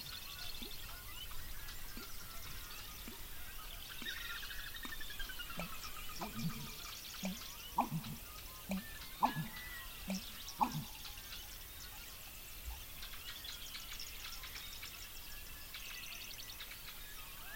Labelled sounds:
American Bittern (Botaurus lentiginosus)
- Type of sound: pump-er-lunk